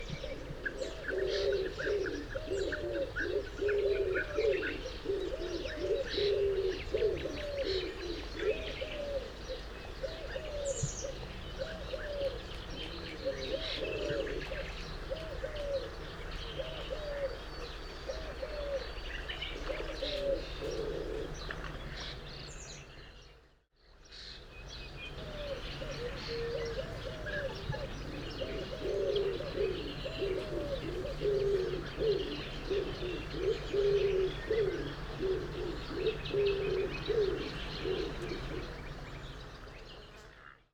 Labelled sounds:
Common Wood Pigeon (Columba palumbus)
- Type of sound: song
- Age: adult
- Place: Vega de Toledo (near El Carpio de Tajo), Toledo, Castile-La Mancha, Spain
- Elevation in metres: 400
- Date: 2022-05-13 12:00
- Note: Pidgeon perched on a Populus alba tree, next to the river. 00:22 recording cut due to a long time without singing